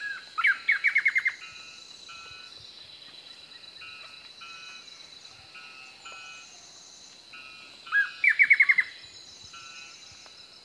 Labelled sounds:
Blackish Antbird (Cercomacroides nigrescens)